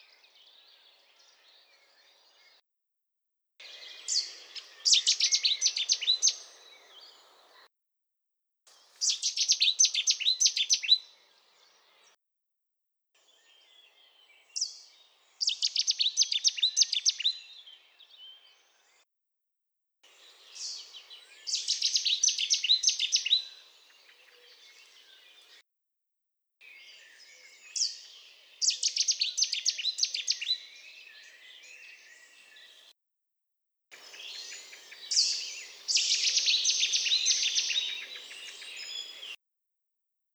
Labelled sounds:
Cetti's Warbler (Cettia cetti)
- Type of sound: song